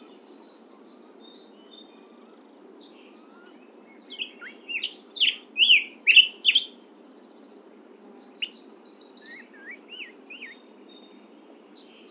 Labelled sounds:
Black-headed Grosbeak (Pheucticus melanocephalus)